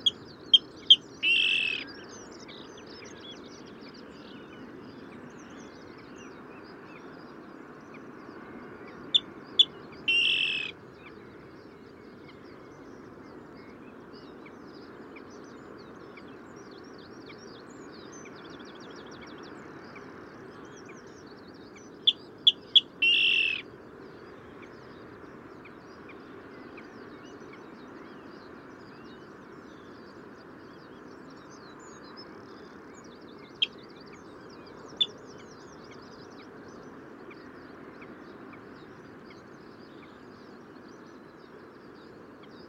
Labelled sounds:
Water Rail (Rallus aquaticus)
- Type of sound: call